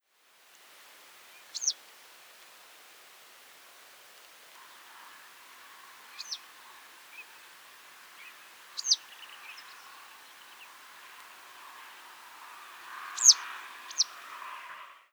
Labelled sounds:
Citrine Wagtail (Motacilla citreola)
- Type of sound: flight call
- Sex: male
- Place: Aardlapalu, Kastre Rural Municipality, Tartu maakond, Estonia
- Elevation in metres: 30
- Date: 2021-04-27 06:30